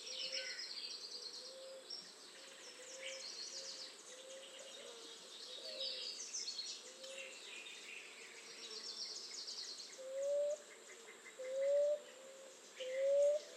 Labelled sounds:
Common Ground Dove (Columbina passerina)
- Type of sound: song